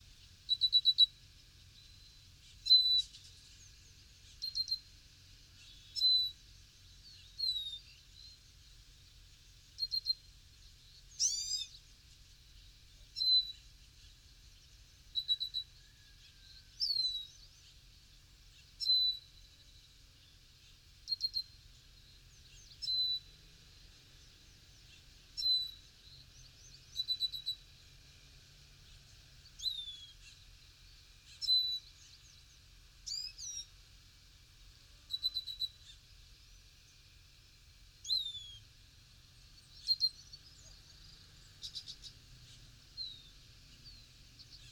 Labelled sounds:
Lesser Goldfinch (Spinus psaltria)
- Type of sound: call
- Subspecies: psaltria
- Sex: male
- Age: adult
- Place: Iztapalapa (near Ciudad de México), Ciudad de México, Mexico
- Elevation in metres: 2200
- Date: 2020-09-07 09:00